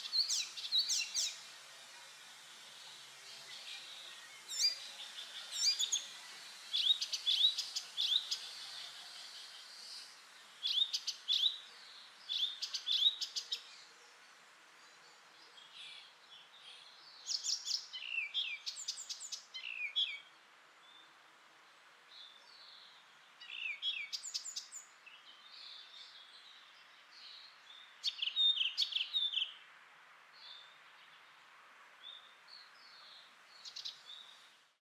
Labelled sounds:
Icterine Warbler (Hippolais icterina)
- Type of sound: song